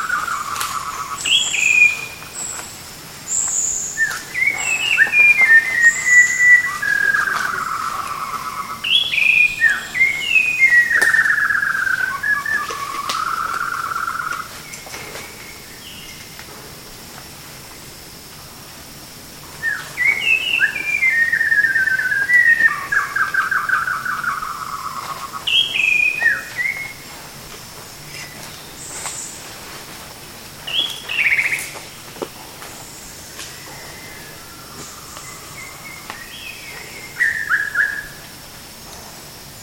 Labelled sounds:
White-browed Shama (Copsychus luzoniensis)